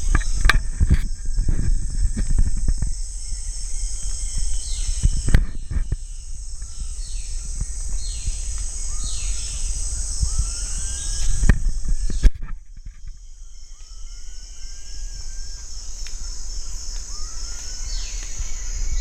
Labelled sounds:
Blue-throated Piping Guan (Pipile cumanensis)
- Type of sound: whistle